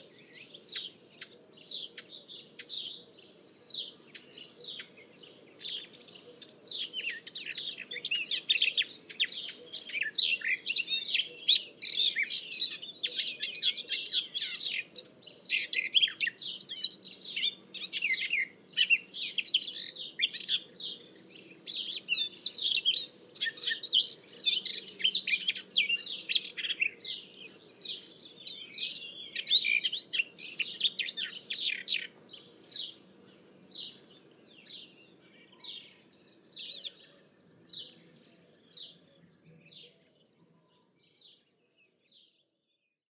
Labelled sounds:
Eurasian Blackcap (Sylvia atricapilla)
- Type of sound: song